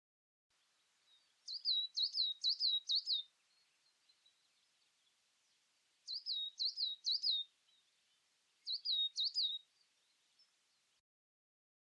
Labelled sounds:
Coal Tit (Periparus ater)
- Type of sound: song
- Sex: male
- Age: adult
- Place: Barèges, Hautes-Pyrénées, Occitanie, France
- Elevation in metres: 2200
- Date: 2021-02-27 13:30
- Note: Zoom H4n mics. Low cut and Noise Reduction